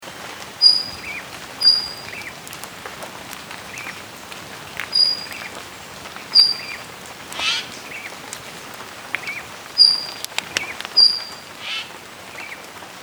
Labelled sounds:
Black-collared Jay (Cyanolyca armillata)
- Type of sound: call
- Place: Monterredondo, Cundinamarca, Colombia
- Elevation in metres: 2500
- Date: 2014-04-02 07:00